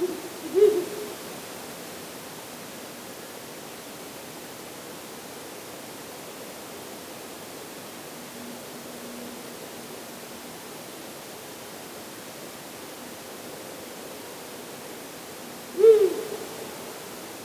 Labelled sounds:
Ural Owl (Strix uralensis)
- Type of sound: duet